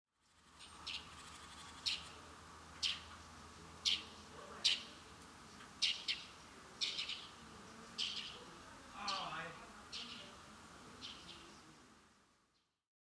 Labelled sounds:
Alpine Accentor (Prunella collaris)
- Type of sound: flight call
- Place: Cordes-sur-Ciel, Tarn, Occitanie, France
- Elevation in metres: 280
- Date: 2022-11-26 17:05